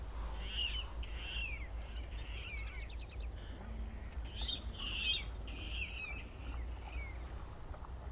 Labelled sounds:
Water Rail (Rallus aquaticus)
- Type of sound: call
- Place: Alt Camp (near El Pla de Santa Maria), Tarragona, Catalunya, Spain
- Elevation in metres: 320
- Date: 2021-04-01 09:30